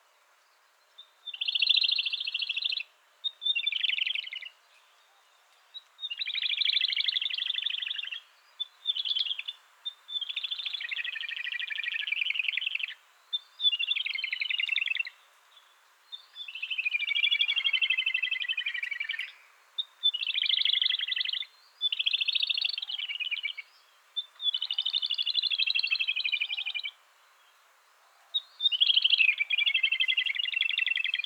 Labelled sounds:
Rufous-tailed Robin (Larvivora sibilans)
- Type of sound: subsong
- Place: Ngong Ping, Lantau Island, China
- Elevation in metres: 440
- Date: 2012-03-16 09:30
- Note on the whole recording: Closed-canopy shrubland. Normalised, 24dB HP 1kHz